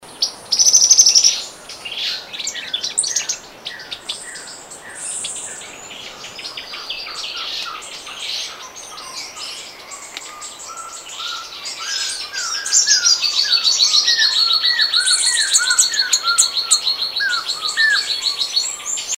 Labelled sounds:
Souimanga Sunbird (Cinnyris sovimanga)
- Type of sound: call, song
- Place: Chez Arol, Masoala NP, Madagascar
- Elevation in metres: 200
- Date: 2013-12-07 11:00